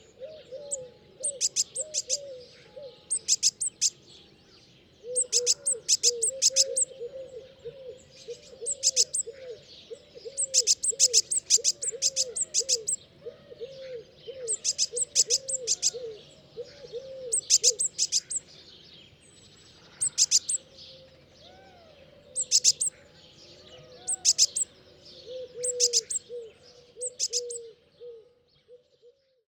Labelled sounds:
Eurasian Blue Tit (Cyanistes caeruleus)
- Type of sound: song
- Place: Chassey, Côte-d'Or, Bourgogne-Franche-Comté, France
- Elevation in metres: 311
- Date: 2020-03-14 08:40